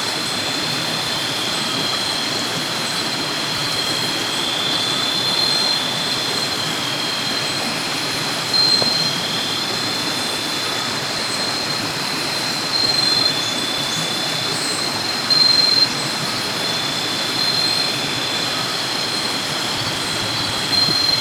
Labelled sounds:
Trellius helverseni
- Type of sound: calling song
- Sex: male
- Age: adult
- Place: Selangor, Ulu Gombak Field Study Centre, 20 km NW Kuala Lumpur, Malaysia
- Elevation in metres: 260
- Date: 1984-04-20
- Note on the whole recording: Filename: gryl8409.wav; tape no.: U37/84g; verschiedene Grillen an Seitenarm des Gombak (waehrend Amalops-Aufnahme)